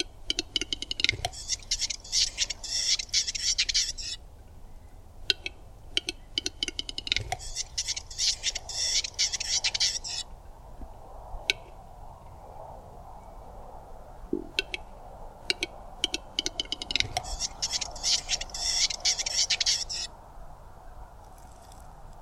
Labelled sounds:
Western Capercaillie (Tetrao urogallus)
- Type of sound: song